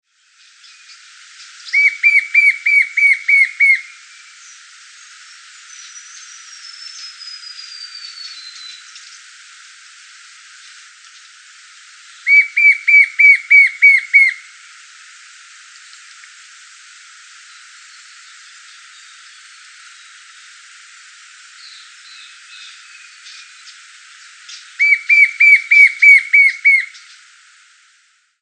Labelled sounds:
White-shouldered Fire-eye (Pyriglena leucoptera)
- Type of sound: song
- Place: Quatro Barras - Paraná State, Brazil
- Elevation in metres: 1000
- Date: 2011-04-03 08:32